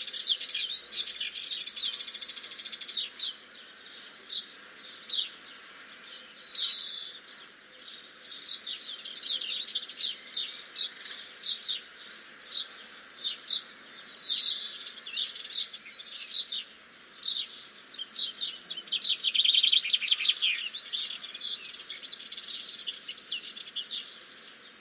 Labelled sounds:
Sardinian Warbler (Curruca melanocephala)
- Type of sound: song